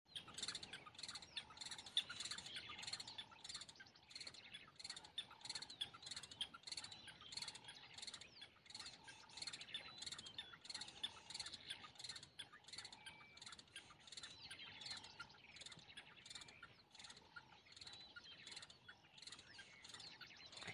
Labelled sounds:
Usambiro Barbet (Trachyphonus usambiro)
- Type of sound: duet, song
- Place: Seronera, Serengeti, Mara Region, Tanzania
- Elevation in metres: 1500
- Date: 2022-12-05 7:11